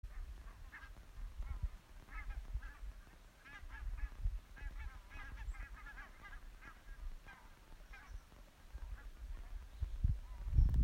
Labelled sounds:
Barnacle Goose (Branta leucopsis)
- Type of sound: flight call
- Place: Baile na Cille, Cataibh, Na Gaidhealtachd, Scotland, United Kingdom
- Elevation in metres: 30
- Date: 2019-11-25 10:30
- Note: Calls from the wintering flock of Barnacle Geese flying between grazing areas at Baile na Cille, Highlands of Scotland